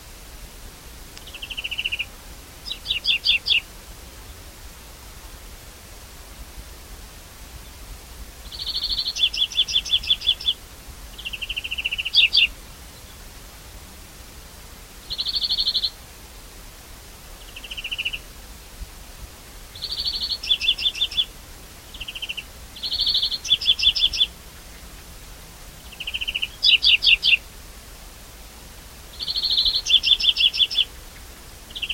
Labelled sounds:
European Greenfinch (Chloris chloris)
- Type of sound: song